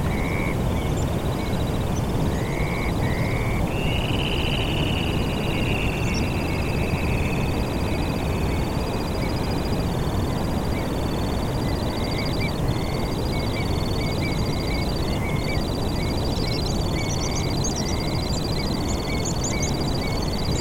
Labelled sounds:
Temminck's Stint (Calidris temminckii)
- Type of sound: song